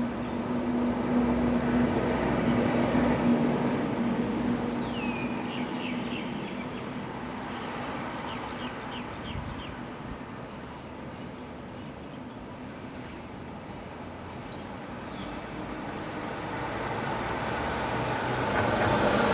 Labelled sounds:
Common Myna (Acridotheres tristis)